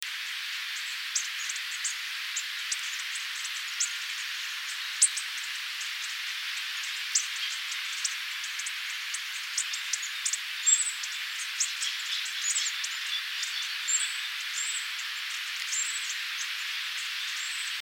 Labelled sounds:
American Bushtit (Psaltriparus minimus)
- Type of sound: call
- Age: adult
- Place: Madrona City Park, Portland, Multnomah County, Oregon, United States
- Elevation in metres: 60
- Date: 2019-03-07 08:53